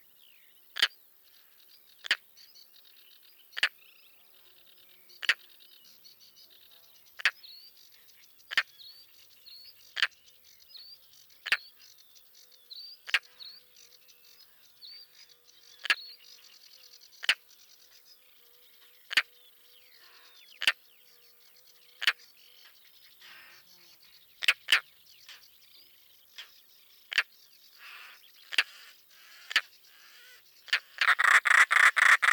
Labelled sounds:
European Roller (Coracias garrulus)
- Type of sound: call